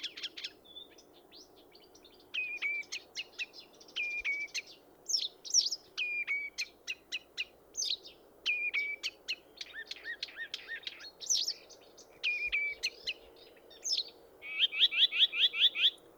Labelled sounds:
Blyth's Reed Warbler (Acrocephalus dumetorum)
- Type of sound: song